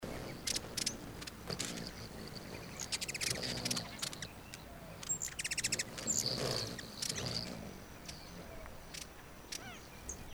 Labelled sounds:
Broad-billed Hummingbird (Cynanthus latirostris)
- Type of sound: call
- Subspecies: magicus
- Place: Portal, Arizona, United States
- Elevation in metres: 1400
- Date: 2013-04-24 17:06
- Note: calls given in hovering flight near a feeder